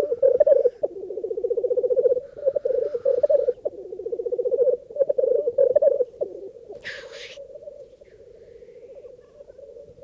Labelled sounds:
Black Grouse (Lyrurus tetrix)
- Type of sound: display